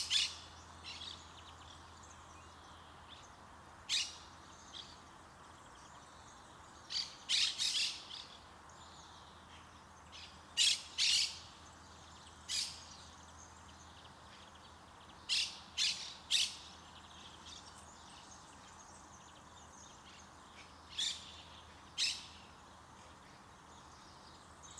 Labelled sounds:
Monk Parakeet (Myiopsitta monachus)
- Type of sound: call